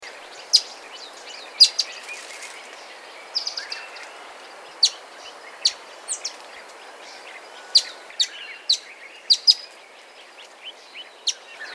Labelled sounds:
Speckled Mousebird (Colius striatus)
- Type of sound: call
- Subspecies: berlepschi
- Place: Malawi - Luwawa Forest Lodge area, Mzimba, Northern Region, Malawi
- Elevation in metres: 1600
- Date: 2015-11-29 07:50
- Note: Two cuts joined. Several birds